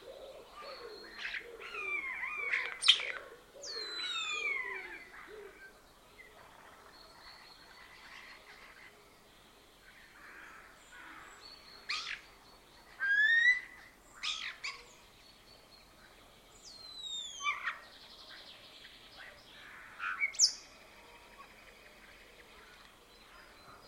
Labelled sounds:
Common Starling (Sturnus vulgaris)
- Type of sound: song